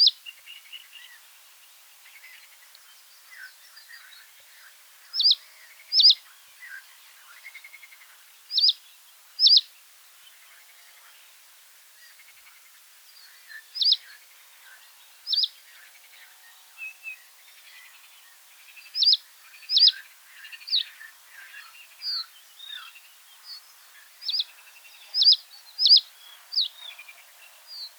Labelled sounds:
Common Reed Bunting (Emberiza schoeniclus)
- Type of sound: call